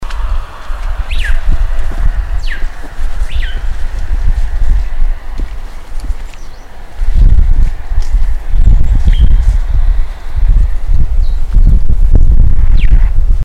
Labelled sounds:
Black-chested Mountain Tanager (Cnemathraupis eximia)
- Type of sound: song
- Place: Soata (Reserva de Aves para Amazilia castaneiventris y Macroagelaius), Colombia
- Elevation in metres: 1900
- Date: 2012-02-08 07:10